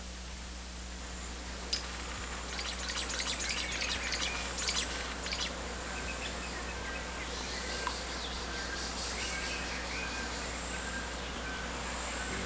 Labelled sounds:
Blue-tailed Emerald (Chlorostilbon mellisugus)
- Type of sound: song
- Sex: male
- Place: Finca La Bretaña, Vereda Guaracuara, San Luis de Palenque, Casanare, Colombia
- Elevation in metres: 190
- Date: 2012-07-07 08:00
- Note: Mata de monte, macho perchado.Reference:OHMJPLC_2945